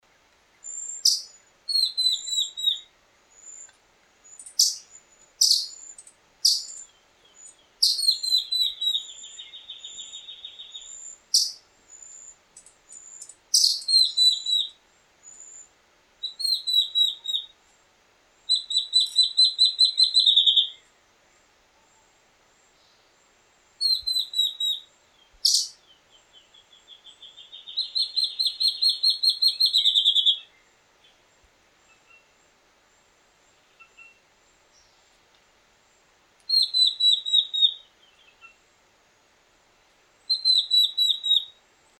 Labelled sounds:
Rufous-faced Antbird (Myrmelastes rufifacies)
- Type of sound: alarm call, call, song
- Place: Carajás National Park - Parauapebas - Pará - Brasíl, Brazil
- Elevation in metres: 158
- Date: 2017-04-21 09:00